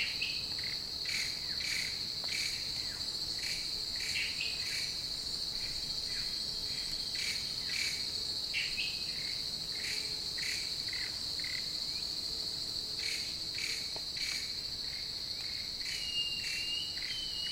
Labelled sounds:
Cinereous Mourner (Laniocera hypopyrra)